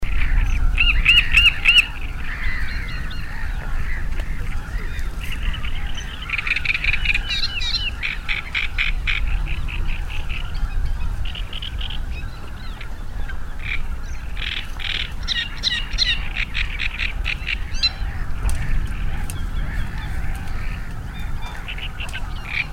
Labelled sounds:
Great Reed Warbler (Acrocephalus arundinaceus)
- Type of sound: song
- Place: Tähtvere Parish, Tartu maakond, Estonia
- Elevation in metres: 30
- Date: 2016-05-07 08:00